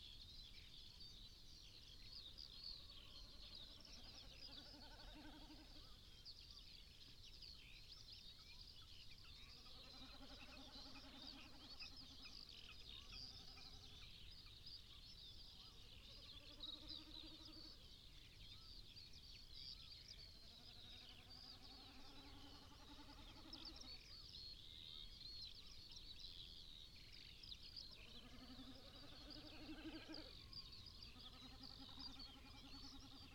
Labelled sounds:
Common Snipe (Gallinago gallinago)